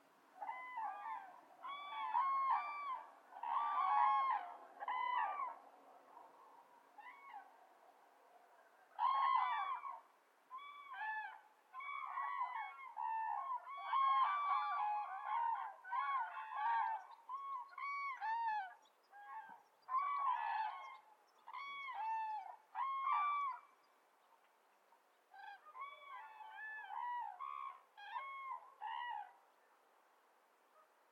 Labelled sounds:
Common Crane (Grus grus)
- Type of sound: call
- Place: Poleski NP, Gmina Urszulin, Włodawa County, Lublin Voivodeship, Poland
- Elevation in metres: 170
- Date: 2022-09-17 12:30